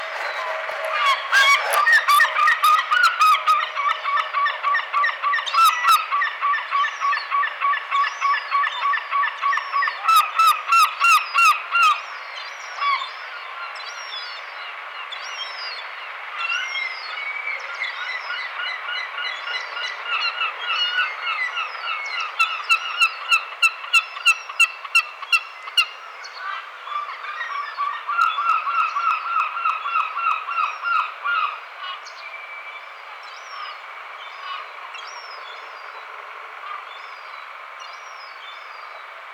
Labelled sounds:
European Herring Gull (Larus argentatus)
- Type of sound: begging call, song
- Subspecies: argenteus
- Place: Howth Port (near Dublin), Fingal, County Dublin, Ireland
- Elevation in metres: 0
- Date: 2017-01-24 09:00